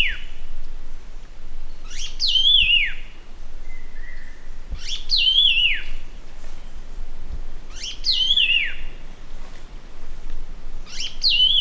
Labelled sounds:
Scaly Laughingthrush (Trochalopteron subunicolor)
- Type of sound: call